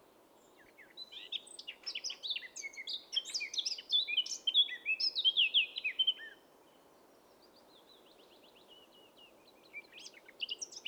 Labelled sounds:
Eurasian Blackcap (Sylvia atricapilla)
- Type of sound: song